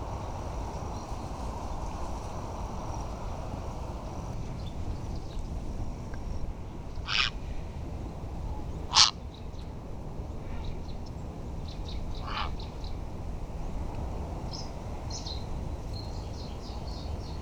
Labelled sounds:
Grey Heron (Ardea cinerea)
- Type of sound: flight call